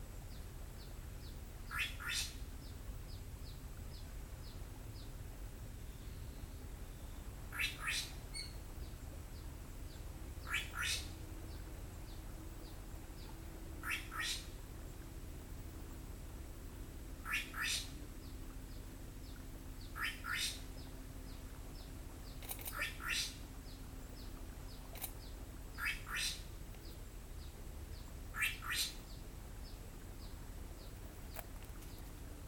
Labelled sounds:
Greater Racket-tailed Drongo (Dicrurus paradiseus)
- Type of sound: call